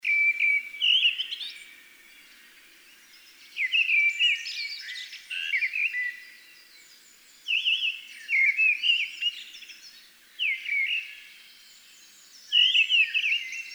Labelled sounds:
Mistle Thrush (Turdus viscivorus)
- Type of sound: song
- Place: Northaw, Herts, United Kingdom
- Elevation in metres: 120
- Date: 2016-04-30 07:45